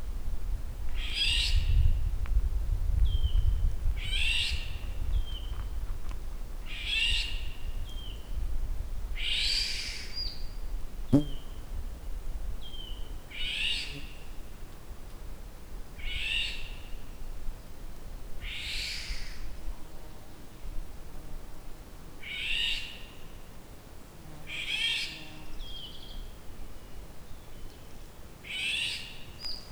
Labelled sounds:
Eurasian Golden Oriole (Oriolus oriolus)
- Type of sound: alarm call